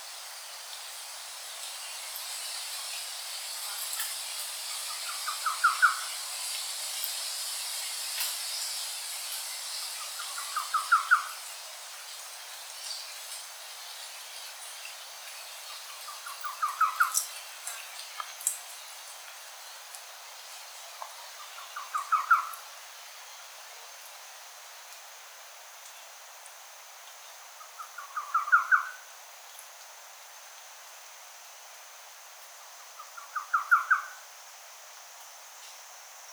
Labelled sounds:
Orange-breasted Trogon (Harpactes oreskios)
- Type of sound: song